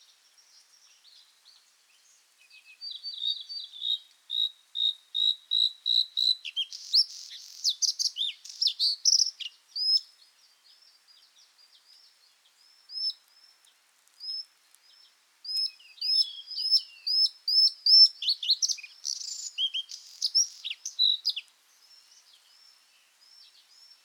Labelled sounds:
Bluethroat (Luscinia svecica)
- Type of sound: song